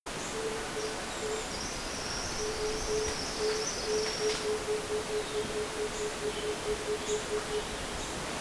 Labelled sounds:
Tambourine Dove (Turtur tympanistria)
- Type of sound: call
- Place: Uzunguni area and forest edge, Mafwemiro forest southern end, Mpwapwa, Dodoma Region, Tanzania
- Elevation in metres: 2025
- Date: 2019-06-19 09:45